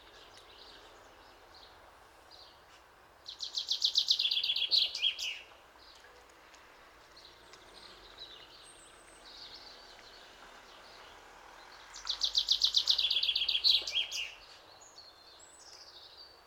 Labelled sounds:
Common Chaffinch (Fringilla coelebs)
- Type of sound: song